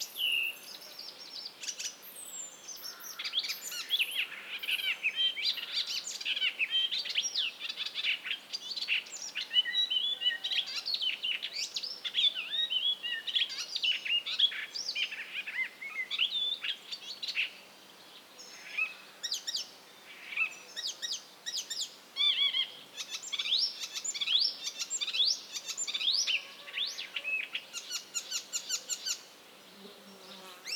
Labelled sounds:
Icterine Warbler (Hippolais icterina)
- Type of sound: song